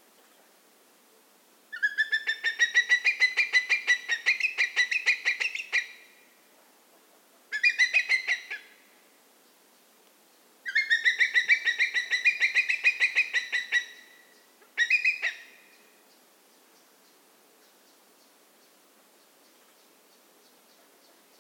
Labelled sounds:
Crowned Eagle (Stephanoaetus coronatus)
- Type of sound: call